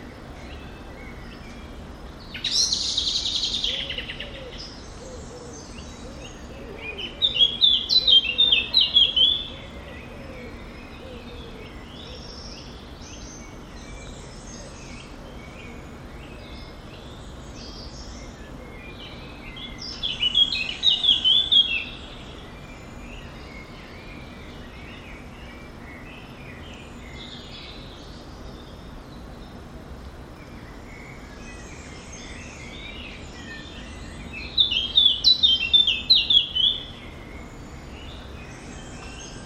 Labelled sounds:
Eurasian Blackcap (Sylvia atricapilla)
- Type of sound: song